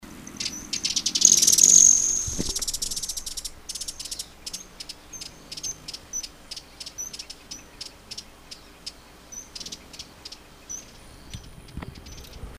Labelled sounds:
Broad-billed Hummingbird (Cynanthus latirostris)
- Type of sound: call
- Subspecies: magicus
- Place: Portal, Arizona, United States
- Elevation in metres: 1400
- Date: 2013-04-19 07:16
- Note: extended rattle started in flight, then continued perched; unfortunately, loud Broad-tailed ruins part of it